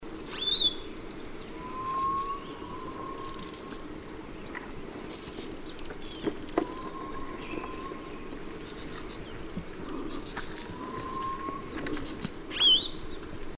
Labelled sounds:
Scarlet Finch (Carpodacus sipahi)
- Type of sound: call
- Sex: male
- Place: Bhulkan, Chamoli, Uttarakhand, India
- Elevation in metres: 3000
- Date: 2013-05-23 07:00